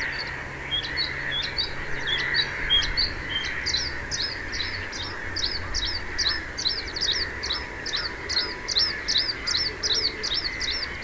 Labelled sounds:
Bluethroat (Luscinia svecica)
- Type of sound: song